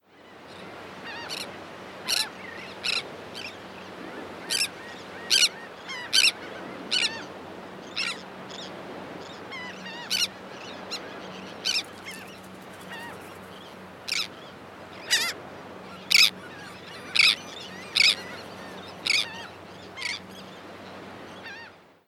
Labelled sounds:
Sandwich Tern (Thalasseus sandvicensis)
- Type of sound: call
- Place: St. Bernard Parish, Louisiana, United States
- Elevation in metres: 0
- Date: 2022-05-16 10:55